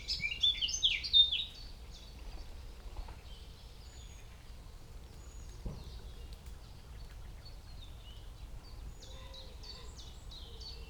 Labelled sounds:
Eurasian Blackcap (Sylvia atricapilla)
- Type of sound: song